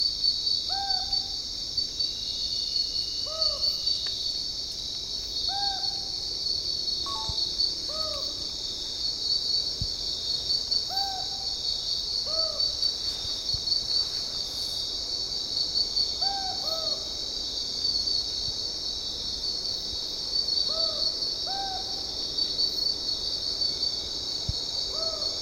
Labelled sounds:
Little Sumba Hawk-Owl (Ninox sumbaensis)
- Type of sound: call
- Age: adult
- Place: Lewa, Sumba, Indonesia
- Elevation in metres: 300
- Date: 2019-08-05 19:00